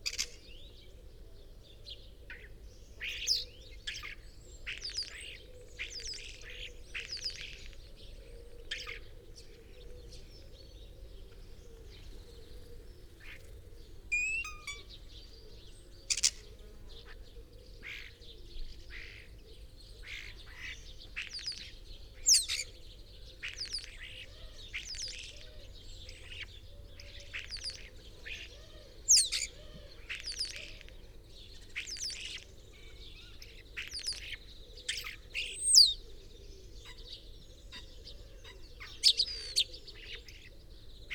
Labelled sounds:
Common Starling (Sturnus vulgaris)